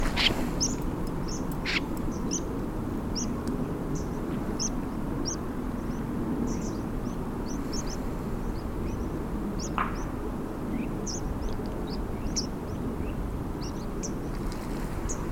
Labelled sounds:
Common Snipe (Gallinago gallinago)
- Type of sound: alarm call, call, flight call
- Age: adult
- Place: Arrondissement de Mulhouse (near Leymen), Haut-Rhin, Grand Est, France
- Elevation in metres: 340
- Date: 2022-12-30 14:30
- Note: flushed individual